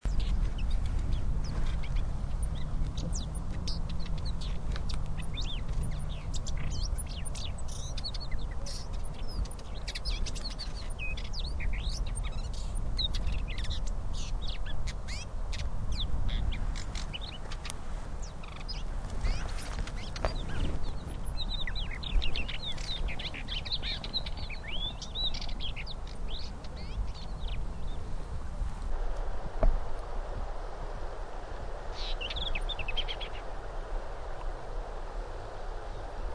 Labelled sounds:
Atlas Wheatear (Oenanthe seebohmi)
- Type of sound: song
- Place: Oukaimeden, Morocco
- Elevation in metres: 2600
- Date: 2016-04-24 19:30
- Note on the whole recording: Compilation of multiple recordings. Different types of songs coming from the same bird. Same bird calling in XC398494